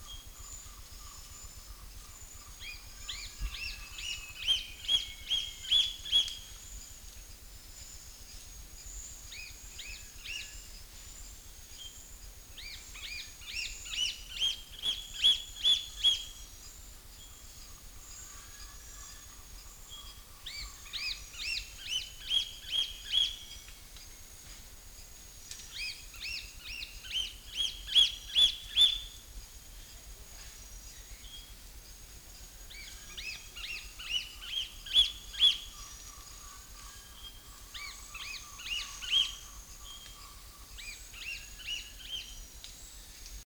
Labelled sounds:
Wing-banded Antbird (Myrmornis torquata)
- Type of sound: song